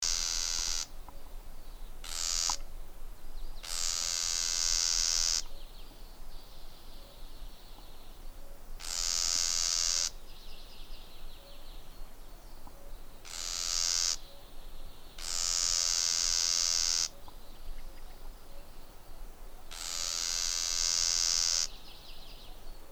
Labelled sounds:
Chinese Bush Warbler (Locustella tacsanowskia)
- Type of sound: song
- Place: Mungunmorit, Töv (not exact location), Mongolia
- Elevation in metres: 1600
- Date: 2017-06-08 04:44